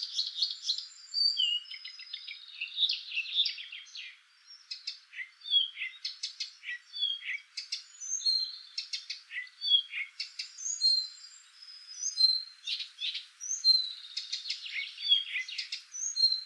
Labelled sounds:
Blyth's Reed Warbler (Acrocephalus dumetorum)
- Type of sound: song